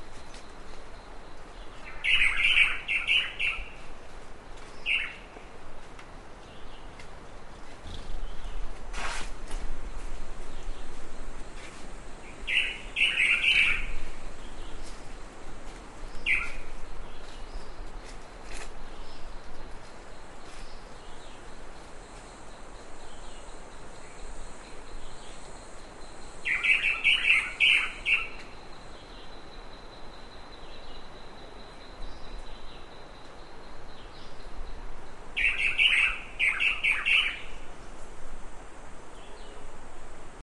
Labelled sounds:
Blue Manakin (Chiroxiphia caudata)
- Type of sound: call